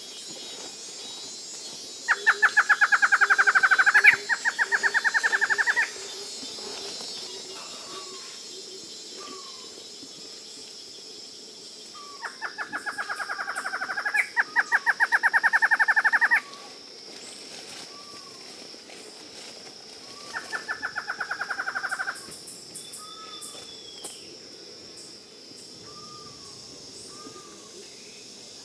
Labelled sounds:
Acre Antshrike (Thamnophilus divisorius)
- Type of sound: song